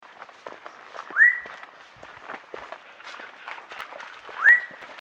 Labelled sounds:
Pollen's Vanga (Xenopirostris polleni)
- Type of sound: Call
- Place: Vohiparara trail, Ranomafana NP, Fianarantsoa Prov., Madagascar
- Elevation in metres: 1150
- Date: 2010-11-13 17:58